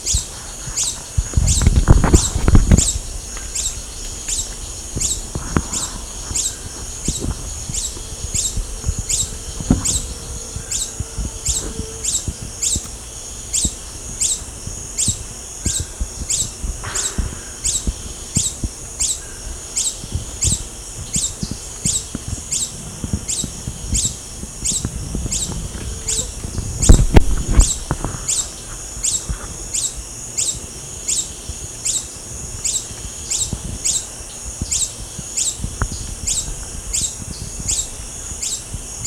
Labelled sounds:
Long-billed Hermit (Phaethornis longirostris)
- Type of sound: song